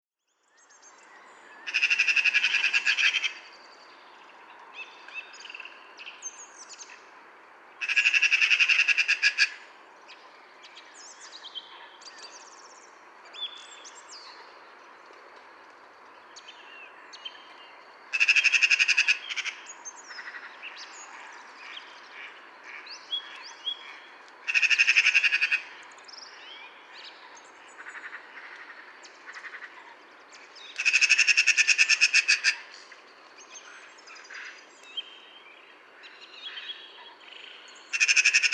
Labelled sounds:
Eurasian Magpie (Pica pica)